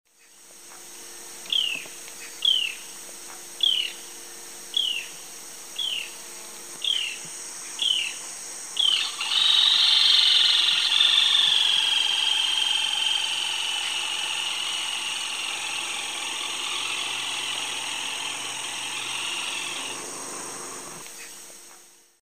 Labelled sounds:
Rufous-sided Crake (Laterallus melanophaius)
- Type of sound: call, song
- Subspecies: oenops
- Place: San Martín: Posic, ca. 15 km N of Rioja, Peru
- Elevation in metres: 850